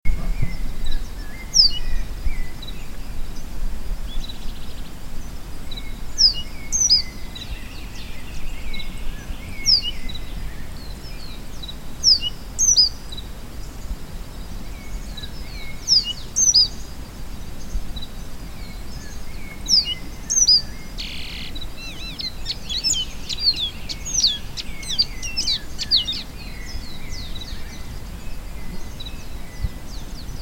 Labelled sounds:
Black-bellied Seedeater (Sporophila melanogaster)
- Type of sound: song
- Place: Bom Jardim da Serra, Santa Catarina, Brazil
- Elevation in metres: 1400
- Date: 2009-11-22 11:00